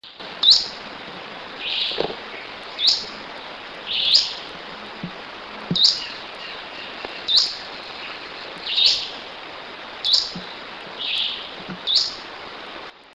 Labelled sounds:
Plain Xenops (Xenops minutus)
- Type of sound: call
- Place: Brazil Bairro do Jaceguava, São Paulo, SP, Brazil
- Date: 2008-09-27 08:15